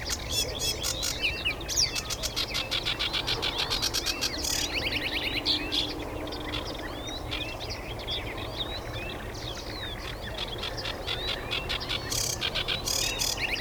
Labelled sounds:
Sedge Warbler (Acrocephalus schoenobaenus)
- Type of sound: song